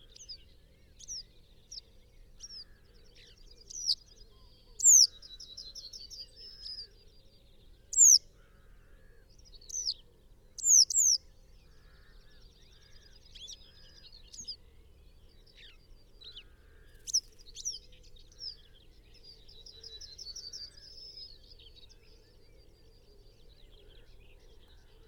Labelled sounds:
Western Yellow Wagtail (Motacilla flava)